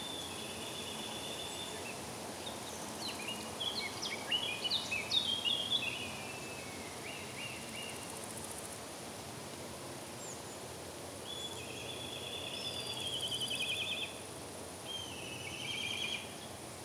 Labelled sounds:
Black Kite (Milvus migrans)
- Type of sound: call